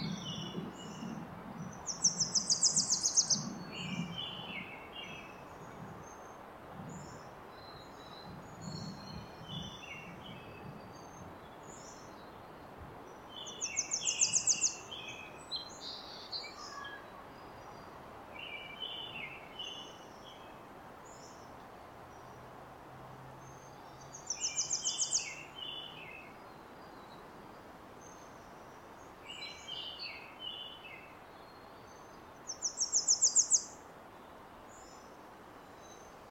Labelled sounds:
Wilson's Warbler (Cardellina pusilla)
- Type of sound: song